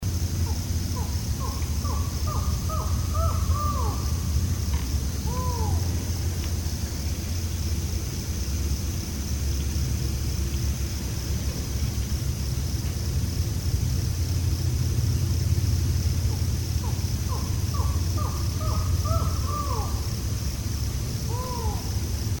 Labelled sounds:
Collared Forest Falcon (Micrastur semitorquatus)
- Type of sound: song
- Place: Sítio do Cervo, Miracatú-SP, Brazil
- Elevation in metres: 50
- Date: 2008-04-07 06:30
- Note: Heard from open area at edge of forest, dawn